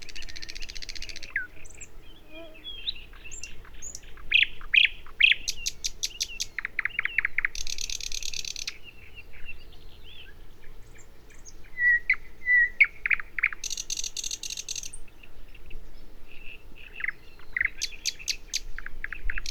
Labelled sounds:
Thrush Nightingale (Luscinia luscinia)
- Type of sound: song